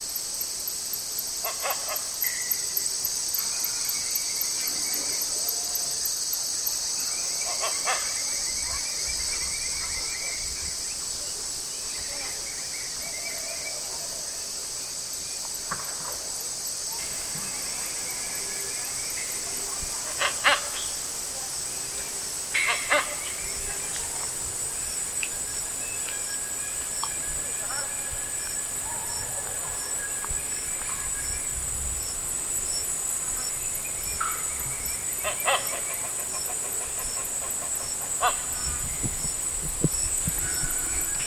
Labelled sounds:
Blyth's Hornbill (Rhyticeros plicatus)
- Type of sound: call
- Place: Weda, Central Halmahera, North Maluku, Indonesia
- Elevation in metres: 200
- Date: 2013-09-15 10:30